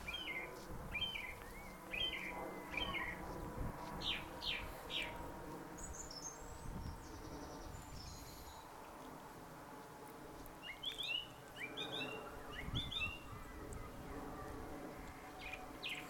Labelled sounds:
Song Thrush (Turdus philomelos)